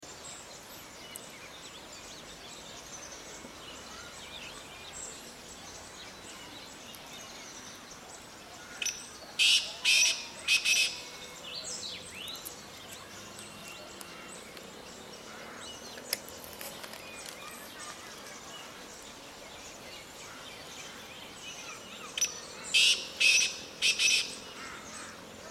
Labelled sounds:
Black Francolin (Francolinus francolinus)
- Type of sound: call
- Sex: male
- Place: Sarahan, Shimla, Himachal Pradesh, India
- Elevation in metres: 2200
- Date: 2012-07-08 15:00
- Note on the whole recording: A male calling from atop a rock in an apple orchard